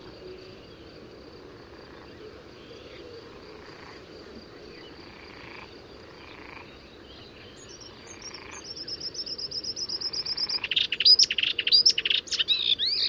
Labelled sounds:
Melodious Warbler (Hippolais polyglotta)
- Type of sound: song